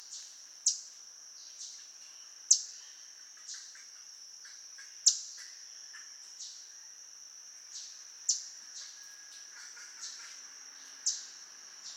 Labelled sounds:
American Redstart (Setophaga ruticilla)
- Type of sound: call
- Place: Ventanilla, Mazunte, Santa María Tonameca, Oaxaca, Mexico
- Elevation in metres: 60
- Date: 2021-02-14 09:00